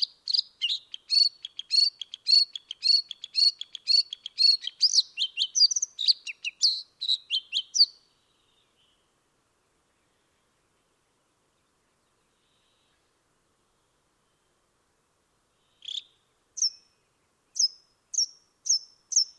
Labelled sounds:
Bluethroat (Luscinia svecica)
- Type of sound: song